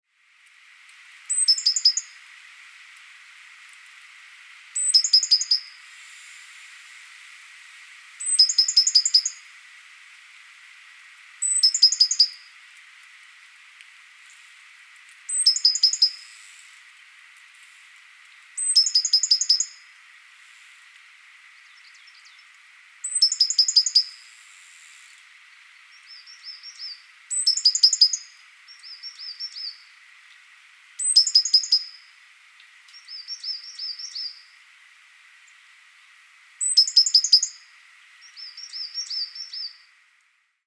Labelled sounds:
Great Tit (Parus major)
- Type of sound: call
- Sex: male
- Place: Gmina Iłowo-Osada (near Iłowo-Osada), Działdowo County, Warmian-Masurian Voivodeship, Poland
- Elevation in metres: 170
- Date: 2014-04-25 11:30
- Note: Same bird XC176213. Bird calling with high hornbeam. Habitat: old mixed forest